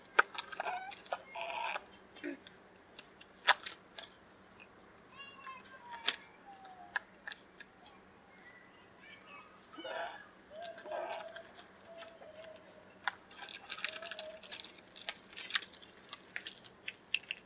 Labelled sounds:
Hooded Crow (Corvus cornix)
- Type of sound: subsong
- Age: juvenile
- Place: Berlin-Kreuzberg, Germany
- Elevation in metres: 40
- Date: 2022-06-22 10:00
- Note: A juvenile Hooded crow (Corvus cornix) babbles. Urban enviroment with basswood, maple and plane trees and various bushes nearby. Clear sky, ca. 20° C, light wind from sw. Recorded with a small hidden recorder close to the birds at a feeding place. NR and HPF applied